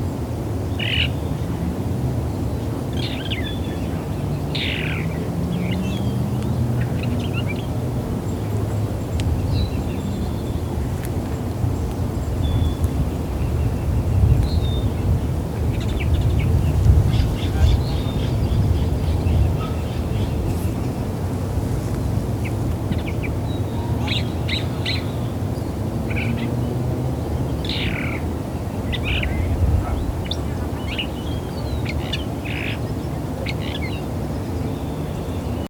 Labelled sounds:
Phainopepla (Phainopepla nitens)
- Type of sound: song